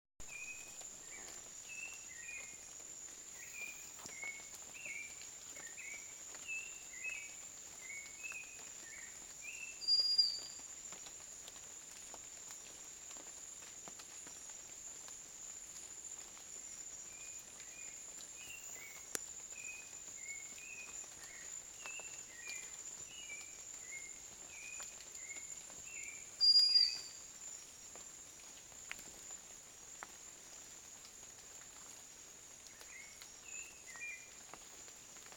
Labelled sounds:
Berlepsch's Tinamou (Crypturellus berlepschi)
- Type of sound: song
- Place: Anchicayá Nature Camp, Colombia
- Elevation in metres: 850
- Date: 2019-05-07 17:05